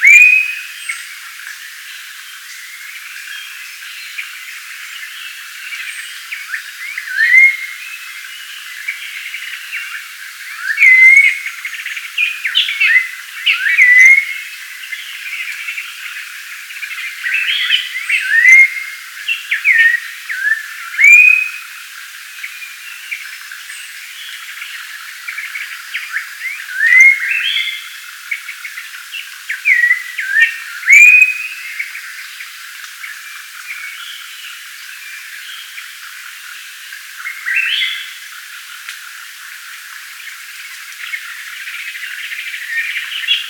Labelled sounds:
Tanzanian Illadopsis (Illadopsis distans)
- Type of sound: song